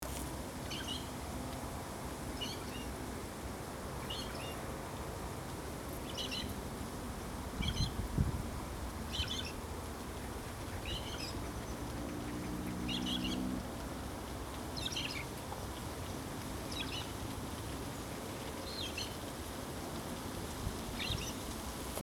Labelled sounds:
Chinese Grey Shrike (Lanius sphenocercus)
- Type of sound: call
- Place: Jinshitan, Dalian, Liaoning, China
- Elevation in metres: 5
- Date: 2013-11-12 16:00